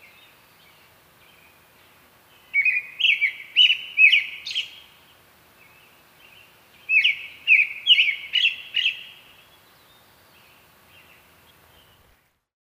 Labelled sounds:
American Robin (Turdus migratorius)
- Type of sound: dawn song